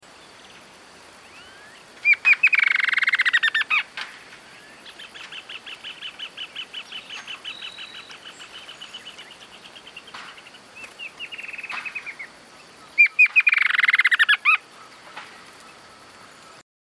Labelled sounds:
Rufous-margined Antwren (Herpsilochmus rufimarginatus)
- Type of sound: song
- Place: Conceição do Mato Dentro, Minas Gerais, Brazil
- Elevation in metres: 650
- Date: 2012-11-14 08:30